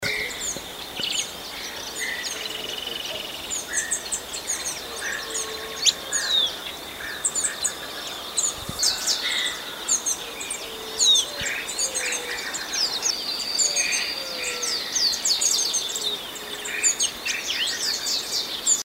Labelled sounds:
Tataupa Tinamou (Crypturellus tataupa)
- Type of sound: Song
- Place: Las Maderas, Jujuy, Argentina
- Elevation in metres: 1200
- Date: 2009-03-15
- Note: Several birds moving next to bushy habitat with several other birds calling in the foreground